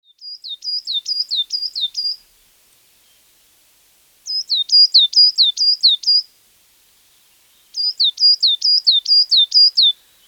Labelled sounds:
Coal Tit (Periparus ater)
- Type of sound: song
- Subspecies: ater
- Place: Vejers Plantage, Oksbøl, Varde Municipality, Region Syddanmark, Denmark
- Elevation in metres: 10
- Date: 2000-04-09 09:00